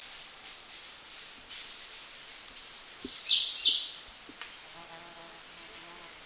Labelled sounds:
Yellow-green Grosbeak (Caryothraustes canadensis)
- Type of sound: call
- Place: Roura, Montagne des Chevaux, French Guiana
- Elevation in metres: 110
- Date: 2018-10-21 17:00